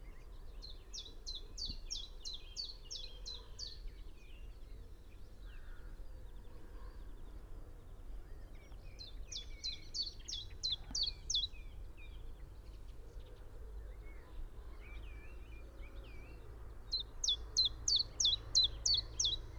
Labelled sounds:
Common Chiffchaff (Phylloscopus collybita)
- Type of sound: song